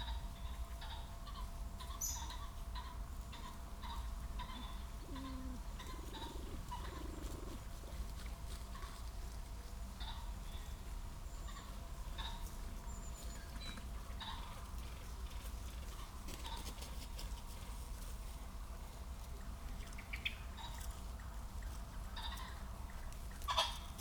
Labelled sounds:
Common Pheasant (Phasianus colchicus)